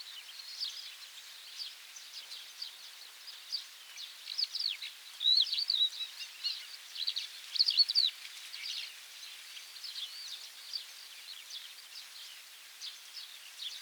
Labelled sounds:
Crested Lark (Galerida cristata)
- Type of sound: song